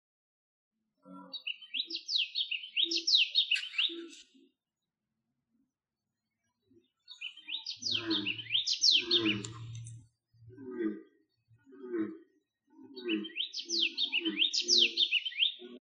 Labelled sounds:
Belding's Yellowthroat (Geothlypis beldingi)
- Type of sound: song
- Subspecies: goldmani
- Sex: male
- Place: San Ignacio Oasis, Mulegé Municipality, Baja California Sur, Mexico
- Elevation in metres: 130
- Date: 2016-06-02 07:00